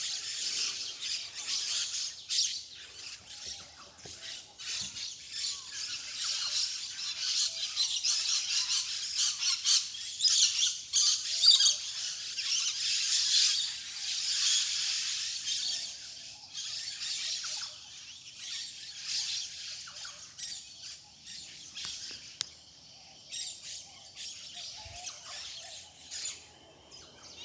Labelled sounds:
Varied Lorikeet (Psitteuteles versicolor)
- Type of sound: call